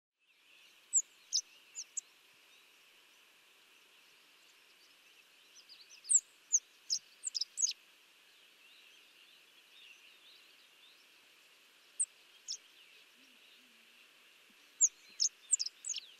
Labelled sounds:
Godlewski's Bunting (Emberiza godlewskii)
- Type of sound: song
- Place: Monastery south of Lhasa, China
- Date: 2019-07-24 07:30